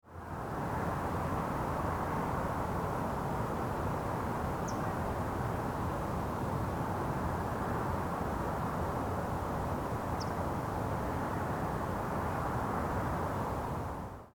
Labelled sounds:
Yellowhammer (Emberiza citrinella)
- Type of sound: flight call, nocturnal flight call
- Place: Pihlajamäki, Helsinki, Uusimaa, Finland
- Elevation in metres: 40
- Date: 2018-11-04 03:42